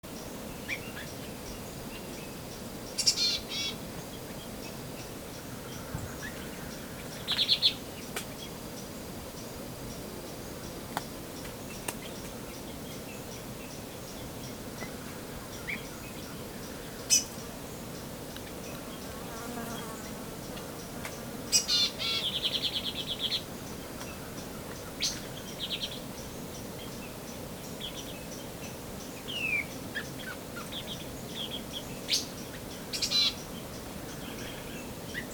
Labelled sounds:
White-bellied Erpornis (Erpornis zantholeuca)
- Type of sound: call
- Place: Putao, Kachin, Myanmar
- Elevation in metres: 950
- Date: 2014-11-29 09:30